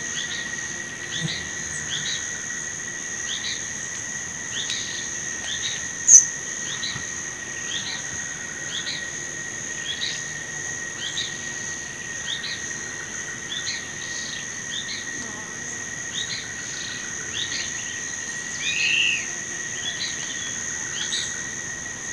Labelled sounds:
Buff-throated Saltator (Saltator maximus)